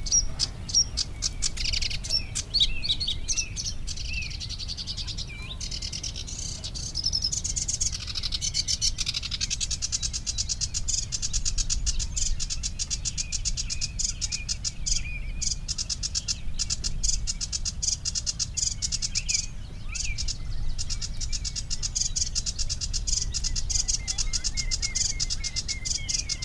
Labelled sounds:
Sedge Warbler (Acrocephalus schoenobaenus)
- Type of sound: song